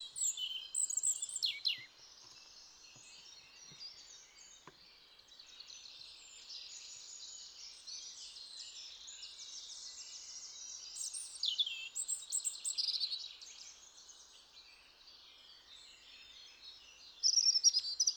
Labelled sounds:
European Robin (Erithacus rubecula)
- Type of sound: song
- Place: Valle du Gesvres entre pont de Massigné y Pont de Forges, La Chapelle-sur-Erdre, Loire-Atlantique, Pays de la Loire, France
- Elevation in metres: 10
- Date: 2022-05-03 07:56